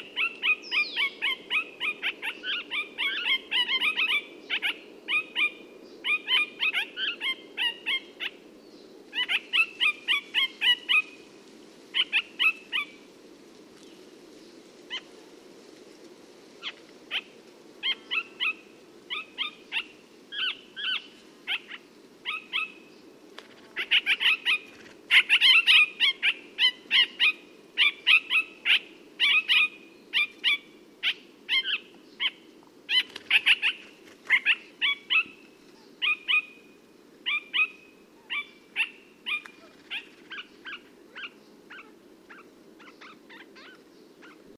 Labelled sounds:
Horned Parakeet (Eunymphicus cornutus)
- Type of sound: call